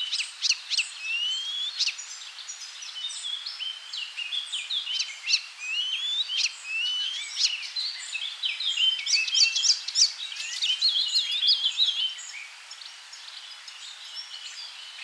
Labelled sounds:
Icterine Warbler (Hippolais icterina)